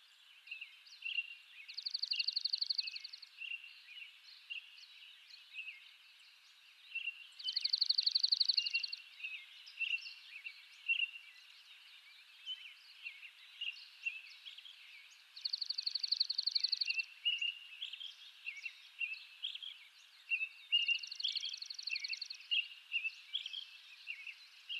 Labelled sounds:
Dark-eyed Junco (Junco hyemalis)
- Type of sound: song